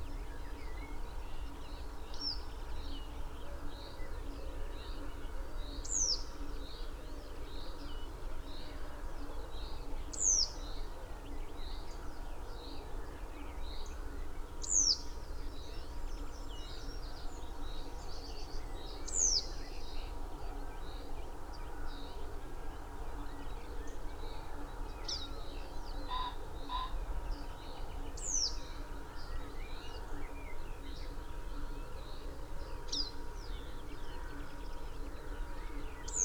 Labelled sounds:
Western Yellow Wagtail (Motacilla flava)
- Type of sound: call